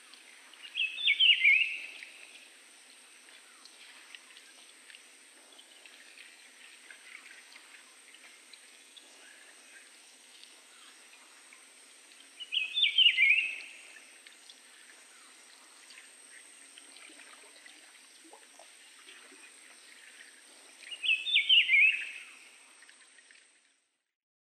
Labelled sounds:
Rufous-browed Peppershrike (Cyclarhis gujanensis)
- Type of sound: song